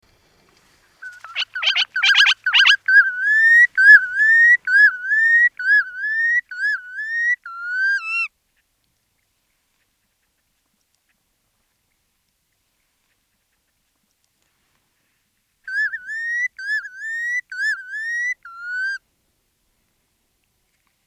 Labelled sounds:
Red Knot (Calidris canutus)
- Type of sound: song
- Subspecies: roselaari
- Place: Barrel Hill, Teller Highway, Nome Census Area, Alaska, United States
- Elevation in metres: 360
- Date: 2013-05-25 17:00
- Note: song from a bird on the ground in response to playback. The bird gave the whistled portions of the song while perched, and the chattering portions in short flight low over the ground. Habitat was a barren gravel covered hill surrounded by dry tundra